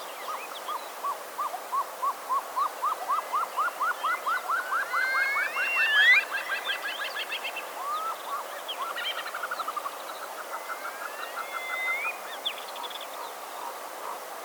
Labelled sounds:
Altai Snowcock (Tetraogallus altaicus)